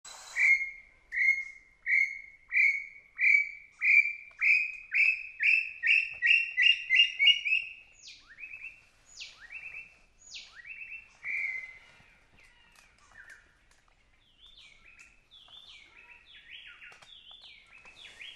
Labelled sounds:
Brown Tinamou (Crypturellus obsoletus)
- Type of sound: song
- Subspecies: punensis
- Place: Refugio Los Volcanes, Santa Cruz, Bolivia
- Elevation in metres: 1100
- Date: 2016-09-05 16:30
- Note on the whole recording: Response from same bird as in XC351069 to playback (with at least one other individual further away); towards the end of the cut it appears in view